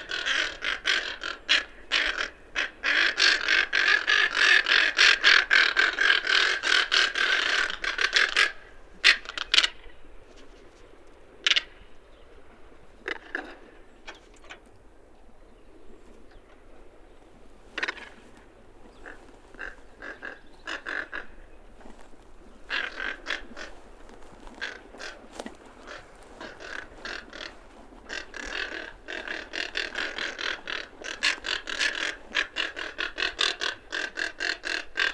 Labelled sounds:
Crested Caracara (Caracara plancus)
- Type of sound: call